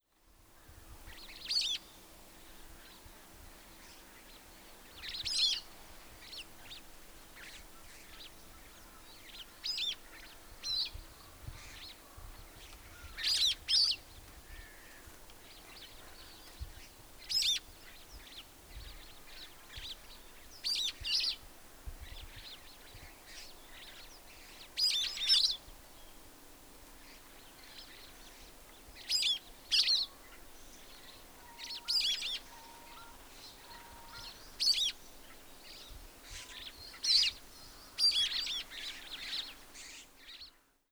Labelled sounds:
Rock Sparrow (Petronia petronia)
- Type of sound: alarm call, call
- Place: Valencia de Don Juan (near Fontanil de los Oteros), León, Castilla y León, Spain
- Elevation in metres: 850
- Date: 2023-10-01 08:15
- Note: Flock in circular flights and issuing alarmed calls for my presence (roosting in the hermitage)